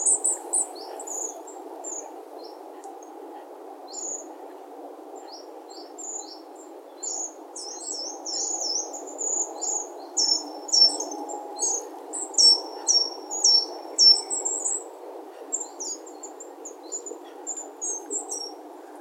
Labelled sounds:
Short-toed Treecreeper (Certhia brachydactyla)
- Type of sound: call